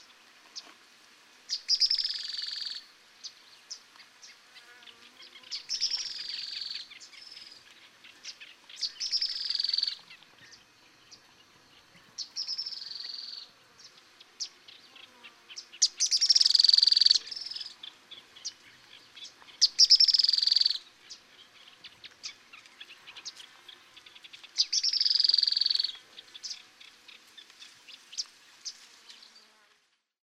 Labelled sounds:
Namaqua Warbler (Phragmacia substriata)
- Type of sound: song